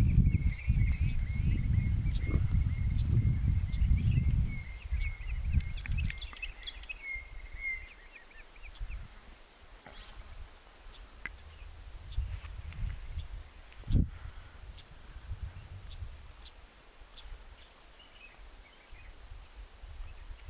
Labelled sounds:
Bokmakierie (Telophorus zeylonus)
- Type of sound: call